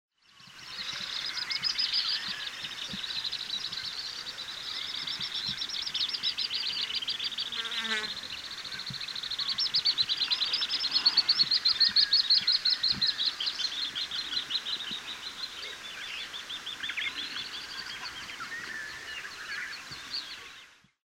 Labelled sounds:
Alpine Swift (Tachymarptis melba)
- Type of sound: call
- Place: Spitzkoppe, Namibia
- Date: 2016-11-10 7:00